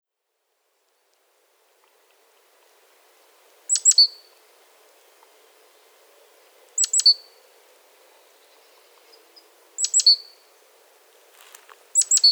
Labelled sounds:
Great Tit (Parus major)
- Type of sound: call
- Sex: male
- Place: Naturpark Stromberg-Heuchelberg, Baden-Württemberg, Germany
- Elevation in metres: 280
- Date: 2015-03-08
- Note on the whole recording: Calling while perched in low vegetation. Then dropping to ground, now churring (0:22), and flying back up with a juicy insect in its beak. Noon